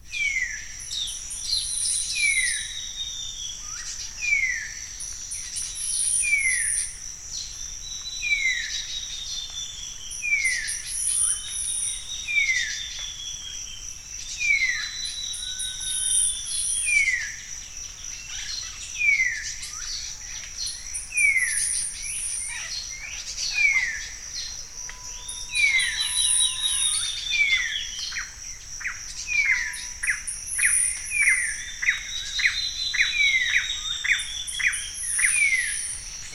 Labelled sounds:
Slaty-capped Shrike-Vireo (Vireolanius leucotis)
- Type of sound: song
- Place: Carajás, Aguas Claras area, Pará, Brazil
- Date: 2005-01-20 10:00
- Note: ID certainty 100%. (Archiv. tape 356 side B track 22 seq. B)